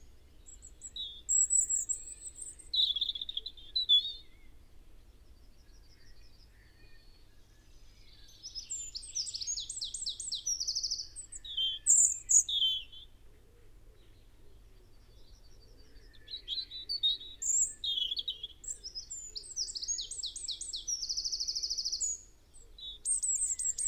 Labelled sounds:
European Robin (Erithacus rubecula)
- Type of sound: song
- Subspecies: melophilus
- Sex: male
- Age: adult
- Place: Ryedale District (near West Lutton), North Yorkshire, England, United Kingdom
- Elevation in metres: 100
- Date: 2021-05-18 07:19